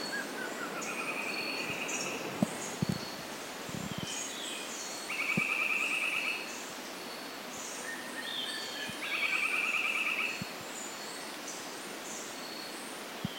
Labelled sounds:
White-crowned Tapaculo (Scytalopus atratus)
- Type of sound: song